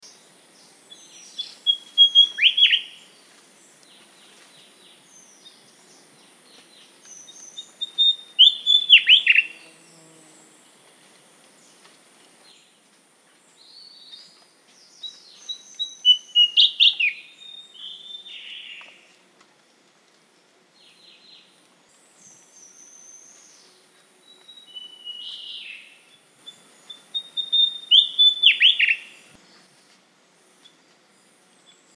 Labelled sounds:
Grey-bellied Tesia (Tesia cyaniventer)
- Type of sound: song
- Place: Eaglenest Wildlife Sanctuary, Arunachal Pradesh, India
- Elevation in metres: 2000
- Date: 2013-04-26 11:14